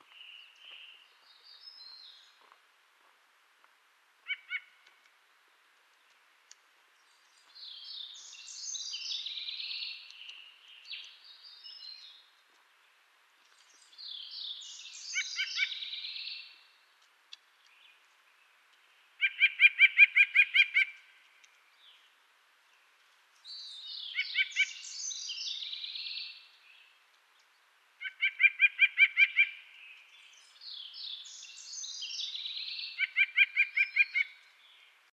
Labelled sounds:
White-breasted Nuthatch (Sitta carolinensis)
- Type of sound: song